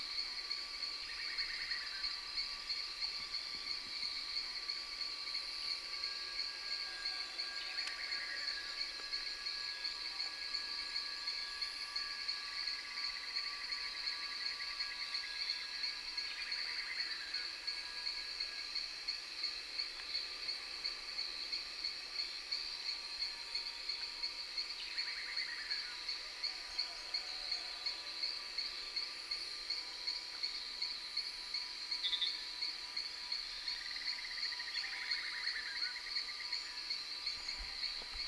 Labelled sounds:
Amazonian Barred Woodcreeper (Dendrocolaptes certhia)
- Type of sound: subsong
- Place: 7km north of Sta. Rosa del Abuná, Departamento de Pando, Bolivia
- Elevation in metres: 190
- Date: 2022-10-08 05:54